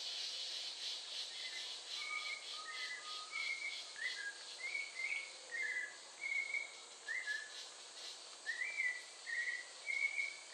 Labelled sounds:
Hauxwell's Thrush (Turdus hauxwelli)
- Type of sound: song